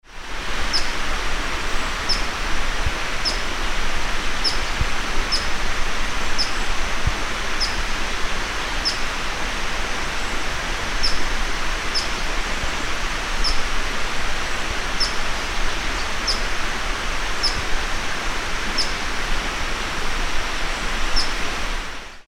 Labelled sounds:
Crowned Woodnymph (Thalurania colombica)
- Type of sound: call?
- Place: above Manaure, Perijá foothill, Cesar, Colombia
- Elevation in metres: 750
- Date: 2010-01-18 10:25
- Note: Female. River noise